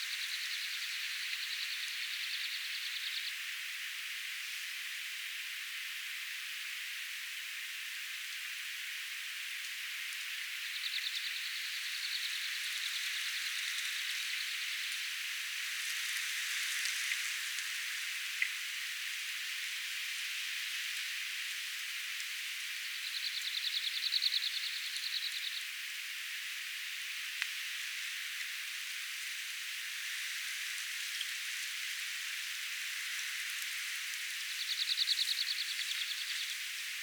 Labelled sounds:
Arctic Warbler (Phylloscopus borealis)
- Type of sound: song